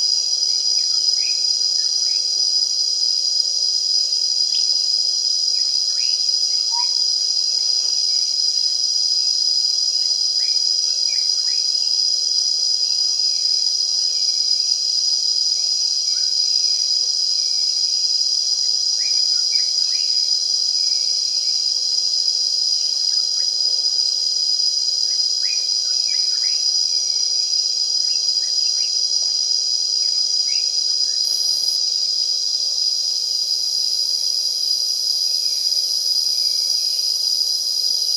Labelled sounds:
Black-fronted Bushshrike (Chlorophoneus nigrifrons)
- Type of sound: call